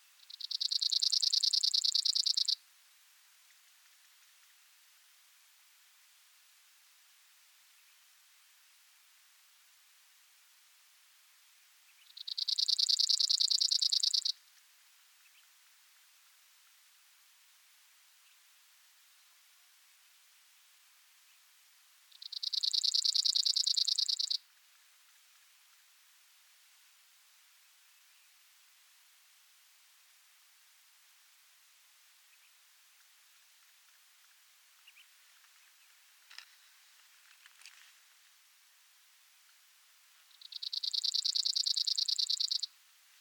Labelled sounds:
Brewer's Sparrow (Spizella breweri)
- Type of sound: song